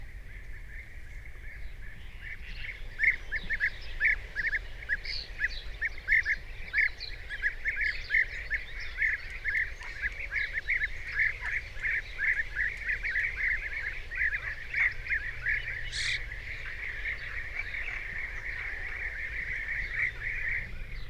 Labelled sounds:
European Bee-eater (Merops apiaster)
- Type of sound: flight call
- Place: Mas d'Agon, Camargue, France
- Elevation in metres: 0
- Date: 2023-07-24 20:00
- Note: Dortoir